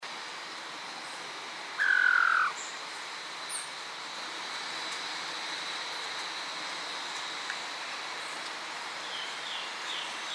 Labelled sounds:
Black-throated Trogon (Trogon rufus)
- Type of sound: call, song
- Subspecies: chrysochloros
- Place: Teresopolis. Alto da Posse, Brazil
- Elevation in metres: 1300
- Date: 2001-03-13 06:45
- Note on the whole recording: Edge of secondary montane forest. Calls and then song of a female, on a branch 2-3 m above road